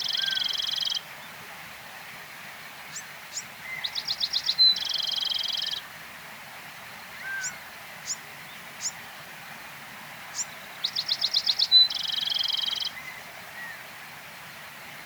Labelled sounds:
Bewick's Wren (Thryomanes bewickii)
- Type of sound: song